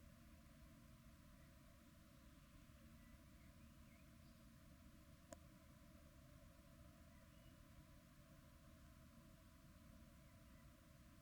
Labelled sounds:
Common Blackbird (Turdus merula)
- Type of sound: dawn song